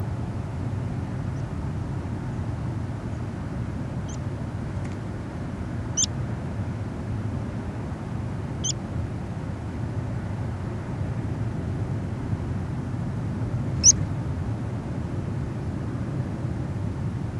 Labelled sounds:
European Rock Pipit (Anthus petrosus)
- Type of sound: flight call
- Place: Tory Island, County Donegal, County Donegal, Ireland
- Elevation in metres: 10
- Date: 2021-09-15 07:00